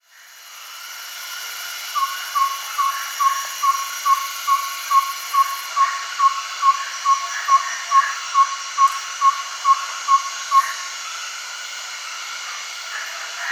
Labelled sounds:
Ferruginous Pygmy Owl (Glaucidium brasilianum)
- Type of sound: song
- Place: Sacha Lodge, Sucumbios, Ecuador
- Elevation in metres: 240
- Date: 2019-01-22 20:00
- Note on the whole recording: Saw this bird several hours earlier. Came back to record. Sitting in a tree about 15 feet up near an outside light and cabins